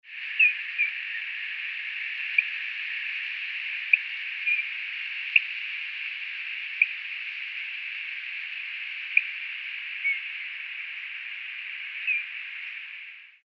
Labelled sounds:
Fire-eyed Diucon (Pyrope pyrope)
- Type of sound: song
- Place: Argentina PP Epu Lauquen, Neuquen, Argentina